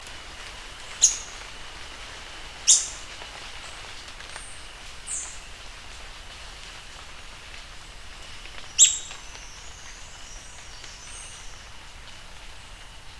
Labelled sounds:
Montane Foliage-gleaner (Anabacerthia striaticollis)
- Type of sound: call
- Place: Sierra de Aroa, Yaracuy, Venezuela
- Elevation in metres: 1400
- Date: 2003-07-24 07:30
- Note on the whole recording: ID certainty 100%. (Archiv. tape 171 side B track 34 seq. A)